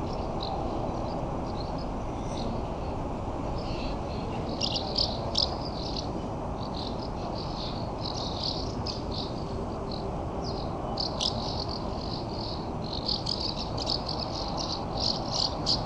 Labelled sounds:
Common House Martin (Delichon urbicum)
- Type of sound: call